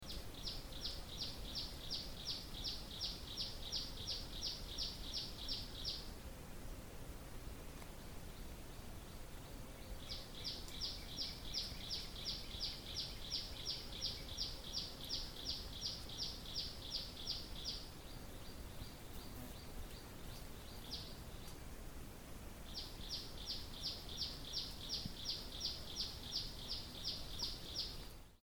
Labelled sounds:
Buff-throated Apalis (Apalis rufogularis)
- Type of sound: song
- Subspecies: sanderi
- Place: Forêt de la Lama, Benin
- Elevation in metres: 60
- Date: 2010-01-24 11:45